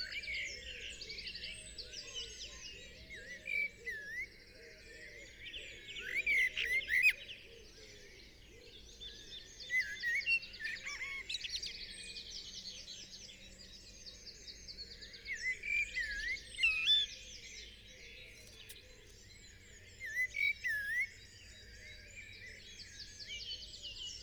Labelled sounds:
Common Blackbird (Turdus merula)
- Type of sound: song